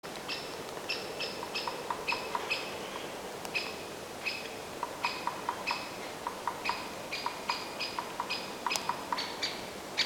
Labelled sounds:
Great Spotted Woodpecker (Dendrocopos major)
- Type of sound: call
- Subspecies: major
- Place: Zvenigovskiy rayon, Respublika Mariy El, Russian Federation
- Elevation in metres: 80
- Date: 2015-03-14 08:00